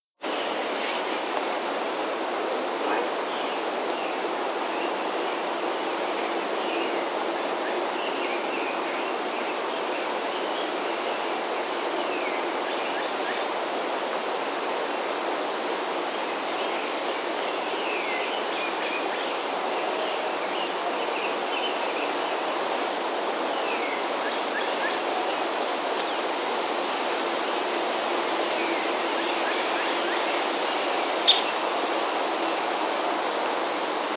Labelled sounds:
Blackpoll Warbler (Setophaga striata)
- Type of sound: song
- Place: Southaven, DeSoto County, Mississippi, United States
- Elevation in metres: 110
- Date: 2015-05-12 09:30
- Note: Heard singing in mid canopy of backyard. Bird seen flitting around gleaning insects from oak trees